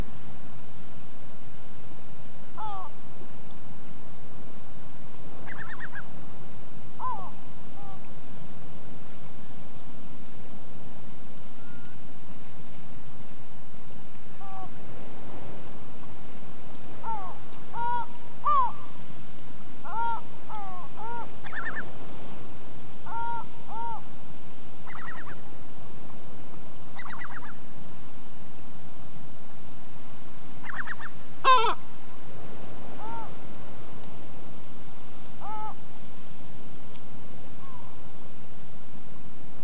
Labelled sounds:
Lesser Black-backed Gull (Larus fuscus)
- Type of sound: nocturnal flight call
- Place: Barleycove, County Cork, Ireland
- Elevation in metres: 0
- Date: 2022-07-06 04:00